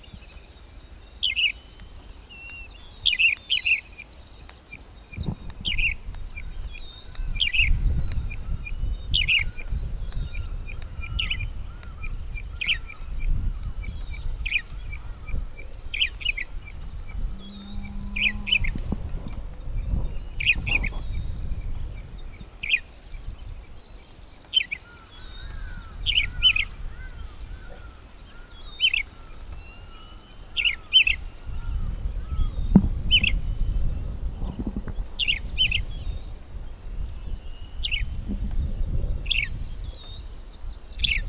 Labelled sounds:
Eastern Clapper Lark (Mirafra fasciolata)
- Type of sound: call